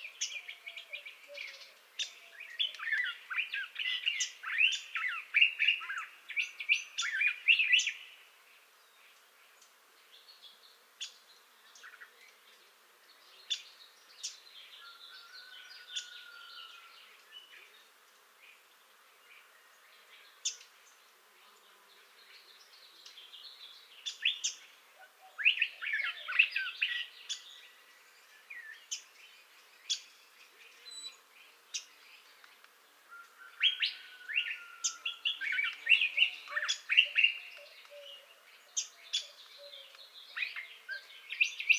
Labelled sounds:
Curve-billed Thrasher (Toxostoma curvirostre)